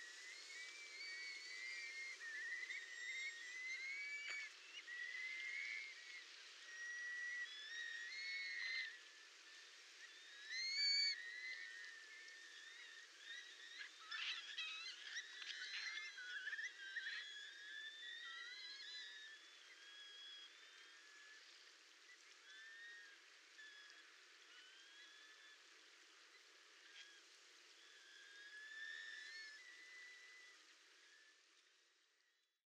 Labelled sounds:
Eurasian Whimbrel (Numenius phaeopus)
- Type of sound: flight call